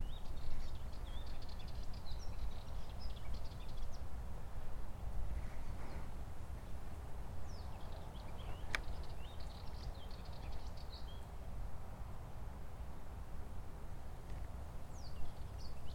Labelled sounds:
Sardinian Warbler (Curruca melanocephala)
- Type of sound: song
- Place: Tarragonès (near Cambrils), Tarragona, Catalunya, Spain
- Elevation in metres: 30
- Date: 2020-05-19 09:00